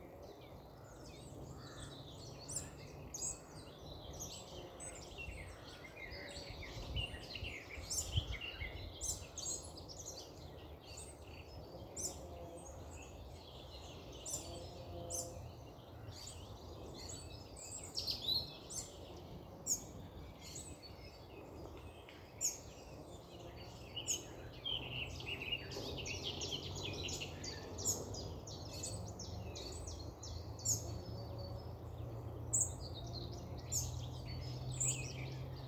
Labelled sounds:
Spotted Flycatcher (Muscicapa striata)
- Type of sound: call, song
- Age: adult
- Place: Leeuwarden, Leeuwarden, Friesland, Netherlands
- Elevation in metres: 0
- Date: 2021-05-23 13:30